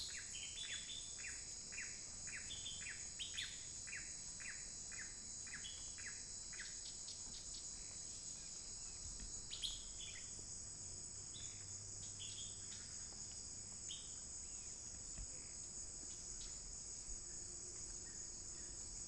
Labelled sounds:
Chestnut-rumped Woodcreeper (Xiphorhynchus pardalotus)
- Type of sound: song